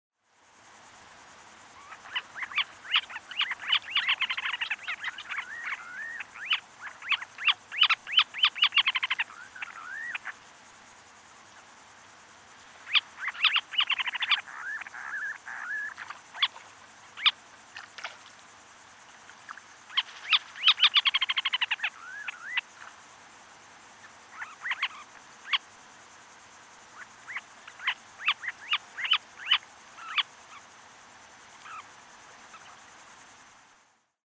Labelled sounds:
Semipalmated Plover (Charadrius semipalmatus)
- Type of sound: call
- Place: Biolab Road, Canaveral National Seashore, Brevard County, Florida, United States
- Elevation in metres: 0
- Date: 2014-06-09 13:49
- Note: from large mix-species flock on lagoon shore